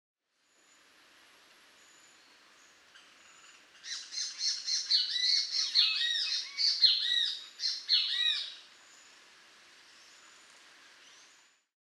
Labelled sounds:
Great Kiskadee (Pitangus sulphuratus)